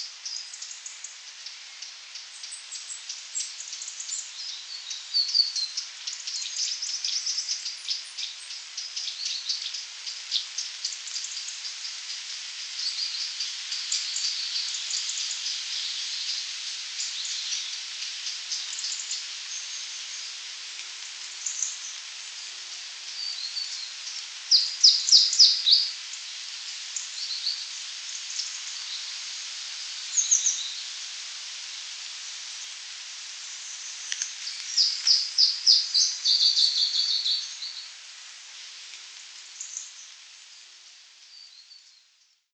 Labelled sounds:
Iberian Chiffchaff (Phylloscopus ibericus)
- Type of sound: song